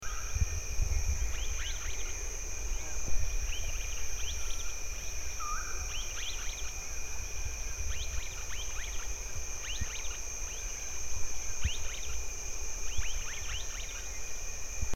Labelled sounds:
Streaked Flycatcher (Myiodynastes maculatus)
- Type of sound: song
- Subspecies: solitarius
- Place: Forestal Belga (Cruce Caballero), San Pedro, Misiones, Argentina
- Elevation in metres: 420
- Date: 2019-10-13 10:00
- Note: BLL522-42 "AVES ARGENTINAS/AOP Inventario Fauna"